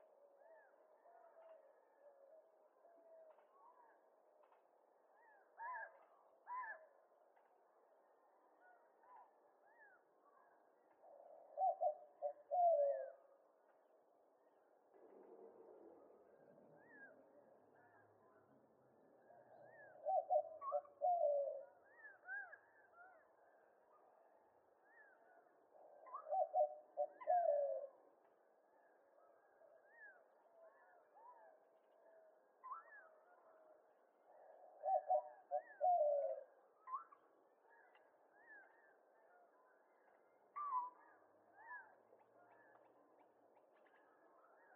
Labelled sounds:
White-winged Dove (Zenaida asiatica)
- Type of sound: song